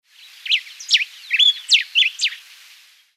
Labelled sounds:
Diuca Finch (Diuca diuca)
- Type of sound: song
- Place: Parque Mahuida, Region Metropolitana, Chile
- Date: 2006-09-24